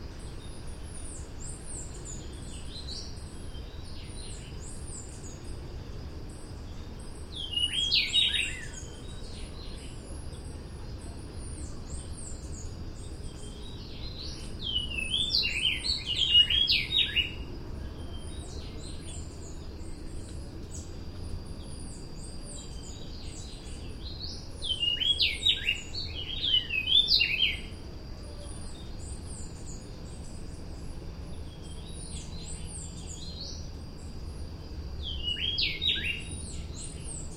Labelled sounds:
Spot-breasted Wren (Pheugopedius maculipectus)
- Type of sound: song